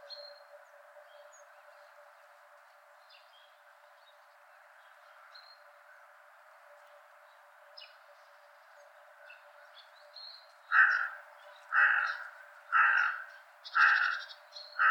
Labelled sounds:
Carrion Crow (Corvus corone)
- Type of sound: call